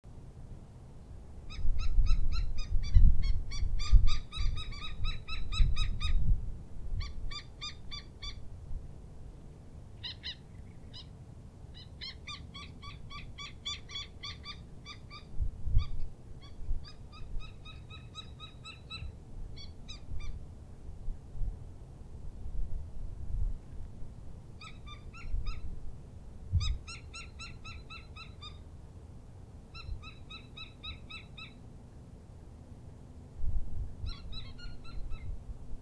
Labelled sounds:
Gila Woodpecker (Melanerpes uropygialis)
- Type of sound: call
- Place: Tucson, Pima County, Arizona, United States
- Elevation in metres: 800
- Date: 2019-02-24 13:00
- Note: Surrounding terrain is mountainous with saguaro cactus. Weather conditions: 52 degrees, slight breeze and sunny. Zoom H4N Pro was used to record audio